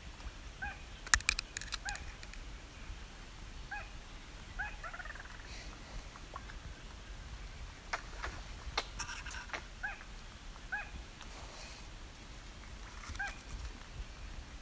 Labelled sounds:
Little Crake (Zapornia parva)
- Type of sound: song